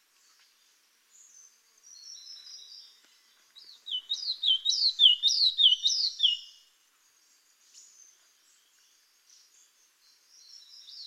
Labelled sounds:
Yellow-cheeked Tit (Machlolophus spilonotus)
- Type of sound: song